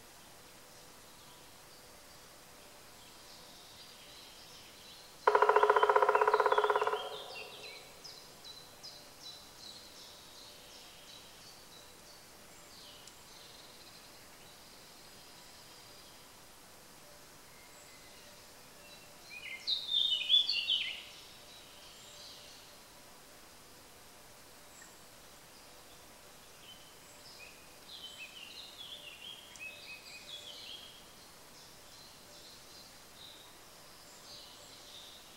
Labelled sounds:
Black Woodpecker (Dryocopus martius)